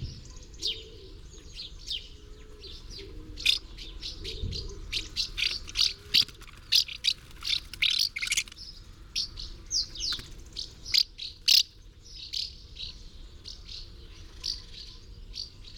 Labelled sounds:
Common House Martin (Delichon urbicum)